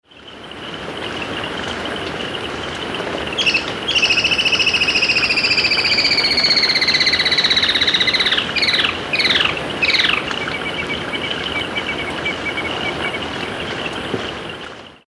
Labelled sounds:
Ash-colored Tapaculo (Myornis senilis)
- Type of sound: song
- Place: Zamora-Chinchipe: e-slope Cerro Toledo, Ecuador
- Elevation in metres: 3120
- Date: 1996-02-23 06:10